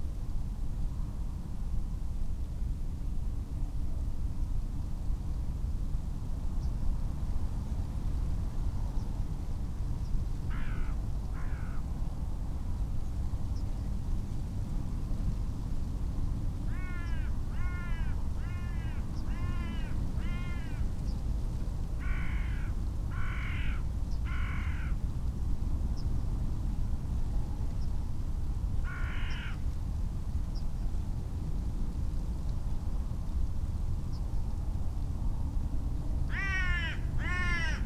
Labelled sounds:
Carrion Crow (Corvus corone)